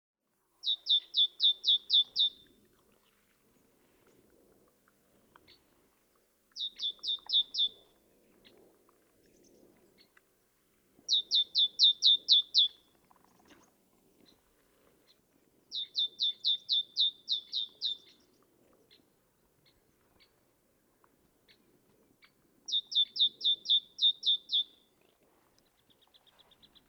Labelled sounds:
Great Tit (Parus major)
- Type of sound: song
- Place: Ringsaker, Hedmark, Norway
- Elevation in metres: 240
- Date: 2018-03-12 13:40